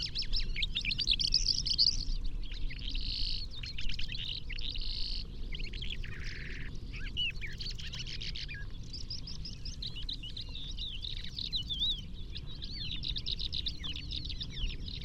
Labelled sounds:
Calandra Lark (Melanocorypha calandra)